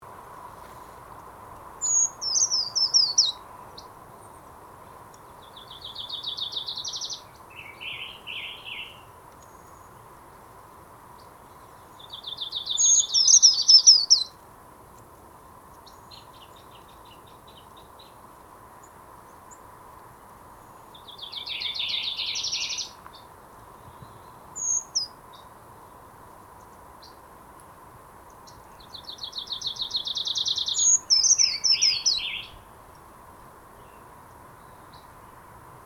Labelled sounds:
Brown Creeper (Certhia americana)
- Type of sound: song
- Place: Reef Campground, Carr Canyon, Huachuca Mtns, Cochise, AZ, United States
- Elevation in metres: 2200
- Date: 2021-05-20 06:30